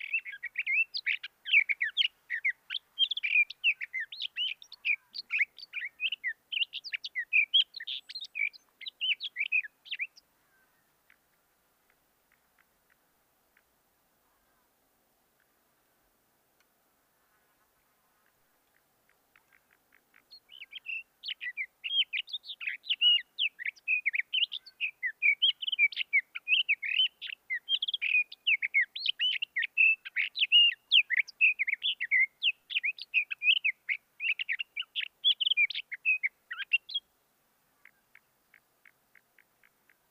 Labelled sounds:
Sage Thrasher (Oreoscoptes montanus)
- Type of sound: song